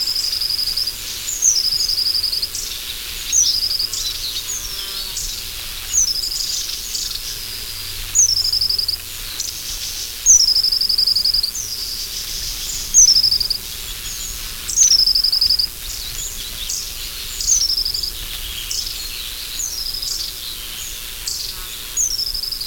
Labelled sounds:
Long-tailed Tit (Aegithalos caudatus)
- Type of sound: call